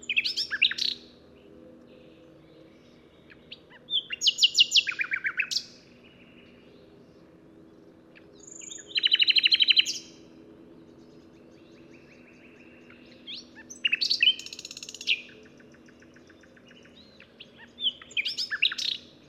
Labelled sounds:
Common Nightingale (Luscinia megarhynchos)
- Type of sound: song